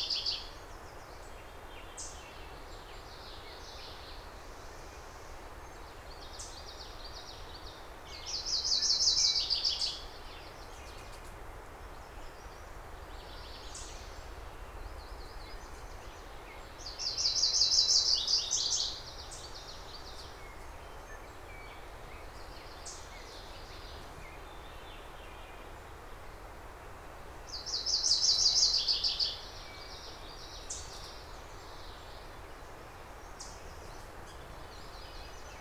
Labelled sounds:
MacGillivray's Warbler (Geothlypis tolmiei)
- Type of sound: song